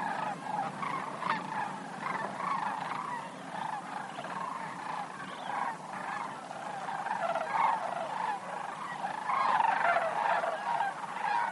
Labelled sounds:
Sandhill Crane (Antigone canadensis)
- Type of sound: call